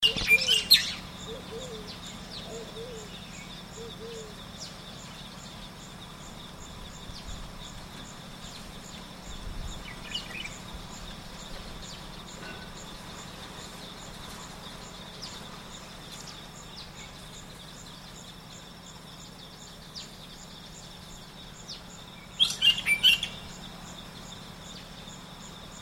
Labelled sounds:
Fork-tailed Drongo (Dicrurus adsimilis)
- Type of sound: song
- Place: Buffalo Springs and Samburu Reserves, Isiolo, Kenya
- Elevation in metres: 850
- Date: 2015-04-04 07:30